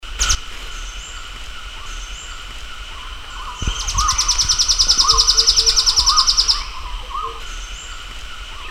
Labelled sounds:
Beautiful Nuthatch (Sitta formosa)
- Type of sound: call, song
- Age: adult
- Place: Zhemgang, Bhutan
- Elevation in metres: 1500
- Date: 2020-04-21 16:30